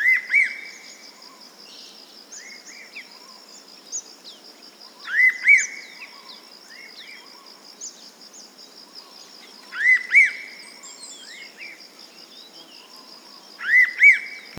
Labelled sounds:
Ornate Pitta (Pitta concinna)
- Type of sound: song